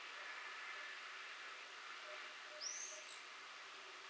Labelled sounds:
Common Swift (Apus apus)
- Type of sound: call, flight call, nocturnal flight call
- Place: Vigo, Pontevedra, Galicia, Spain
- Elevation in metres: 40
- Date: 2024-04-28 04:39
- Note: NFC hpf